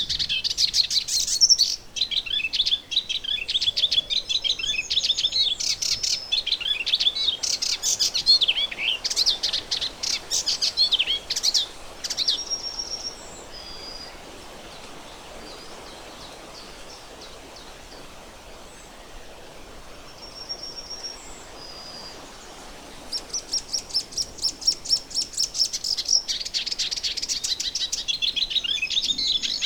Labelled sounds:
Melodious Warbler (Hippolais polyglotta)
- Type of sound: song